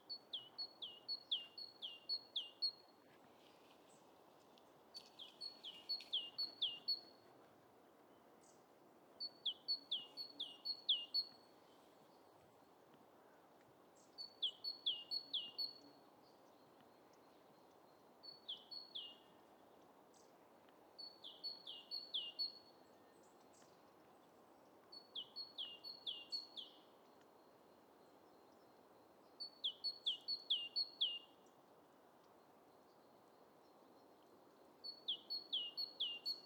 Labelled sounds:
Great Tit (Parus major)
- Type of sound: song
- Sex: male
- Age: adult
- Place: Helgøya, Ringsaker, Hedmark, Norway
- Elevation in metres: 280
- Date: 2024-03-23 13:13